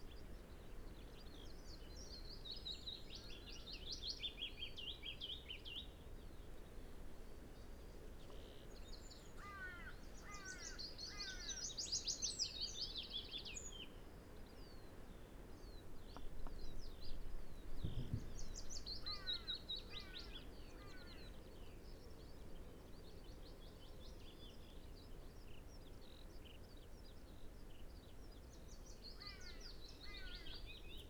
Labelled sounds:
Willow Warbler (Phylloscopus trochilus)
- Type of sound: song
- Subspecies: trochilus
- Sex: male
- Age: adult
- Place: Ryedale District (near West Lutton), North Yorkshire, England, United Kingdom
- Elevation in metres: 90
- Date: 2022-04-16 07:25